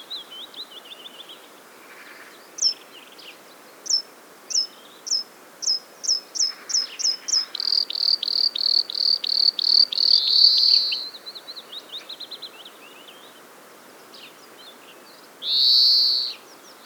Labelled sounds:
Bluethroat (Luscinia svecica)
- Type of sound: song